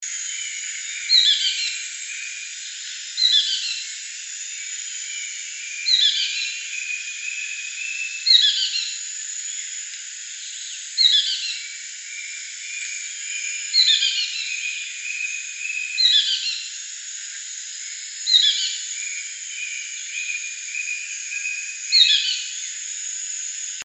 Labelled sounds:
Long-winged Antwren (Myrmotherula longipennis)
- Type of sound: call
- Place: Montagne des singes - Kourou, French Guiana
- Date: 2010-05-14 06:32